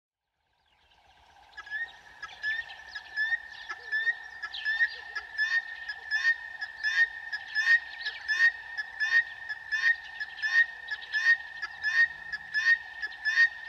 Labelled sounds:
Helmeted Guineafowl (Numida meleagris)
- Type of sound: song
- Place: Northern Tuli Game Reserve, Botswana
- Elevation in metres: 550
- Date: 2023-09-08 07:00